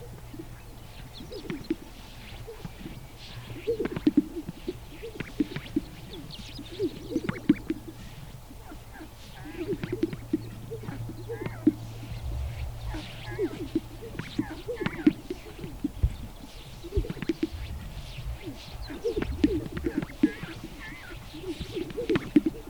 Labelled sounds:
Sage Grouse (Centrocercus urophasianus)
- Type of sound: song